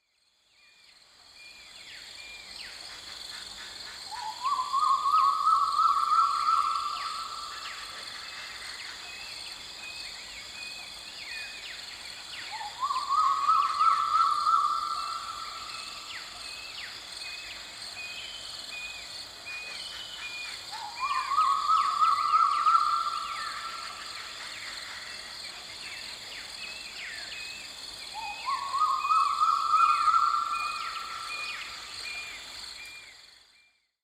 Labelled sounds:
Pacific Koel (Eudynamys orientalis)
- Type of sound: song
- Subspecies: cyanocephalus
- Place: Buccarumbi, New South Wales, Australia
- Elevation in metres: 240
- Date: 2015-12-09 05:00